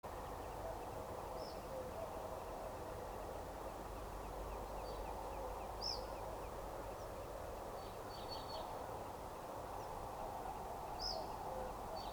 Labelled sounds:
Common Reed Bunting (Emberiza schoeniclus)
- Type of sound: song
- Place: Purovsky District, Yamalo-Nenets Autonomous Okrug, Russian Federation
- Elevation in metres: 120
- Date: 2018-06-09 22:30